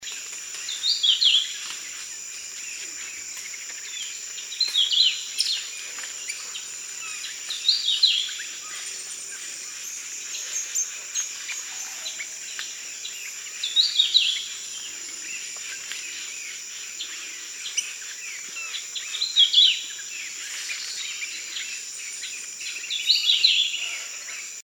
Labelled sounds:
Dusky-capped Greenlet (Pachysylvia hypoxantha)
- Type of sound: song
- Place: Caxiuanã Scientific Station, Brazil
- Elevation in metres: 30
- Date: 2005-11-07 07:10
- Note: terra firme forest - in canopy